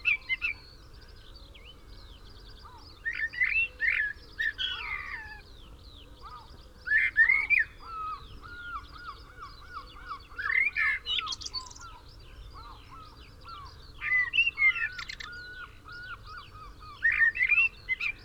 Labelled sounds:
Common Blackbird (Turdus merula)
- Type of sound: song